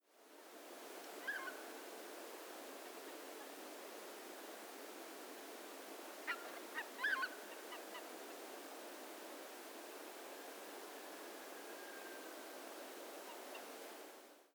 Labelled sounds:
Greater White-fronted Goose (Anser albifrons)
- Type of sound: nocturnal flight call
- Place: Tychy Hetmańska (near Tychy), Tychy, śląskie, Poland
- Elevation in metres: 260
- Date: 2020-03-10 03:45